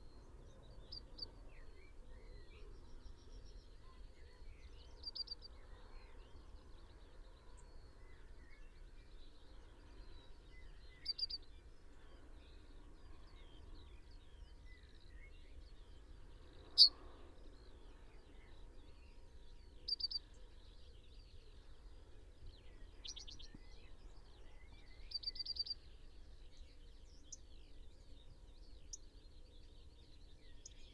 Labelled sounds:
Yellowhammer (Emberiza citrinella)
- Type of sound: call